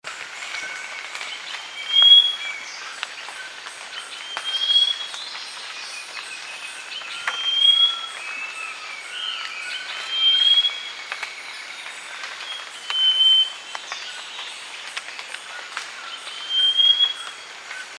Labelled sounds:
Tawny-crowned Greenlet (Tunchiornis ochraceiceps)
- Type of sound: song
- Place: Serra Nova, Cristalino Jungle Lodge, Mato Grosso, Brazil
- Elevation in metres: 340
- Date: 2018-10-10 07:00
- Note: About 40ft away in understory of terra firme, part of a mixed flock